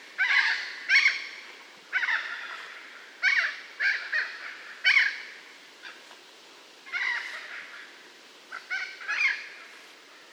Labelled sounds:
Thick-billed Parrot (Rhynchopsitta pachyrhyncha)
- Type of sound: call